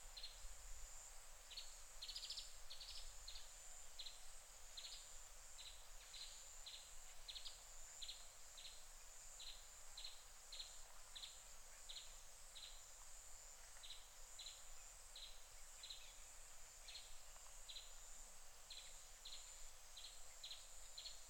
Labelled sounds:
Streaked Spiderhunter (Arachnothera magna)
- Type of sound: call